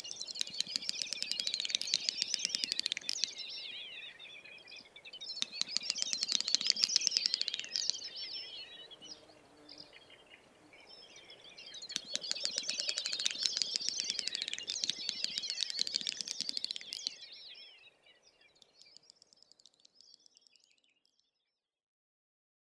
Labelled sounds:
Great Snipe (Gallinago media)
- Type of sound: lekking display male